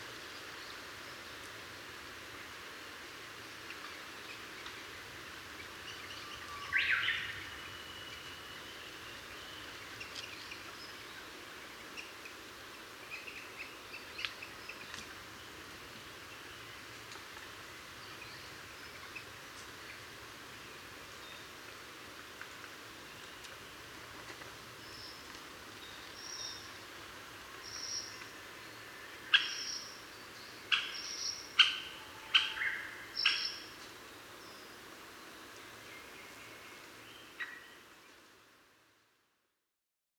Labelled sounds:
Japanese Green Woodpecker (Picus awokera)
- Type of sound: call